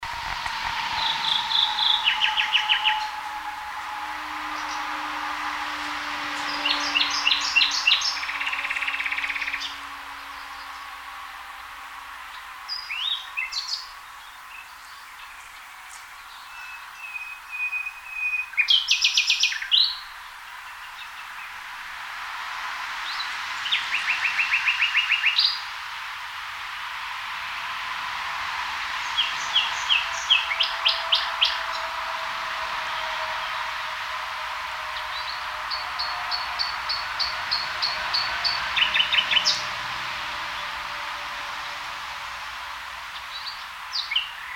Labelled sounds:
Common Nightingale (Luscinia megarhynchos)
- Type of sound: song
- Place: Bavaria (near Rain), Schwaben, Bayern, Germany
- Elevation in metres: 400
- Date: 2017-05-16 14:00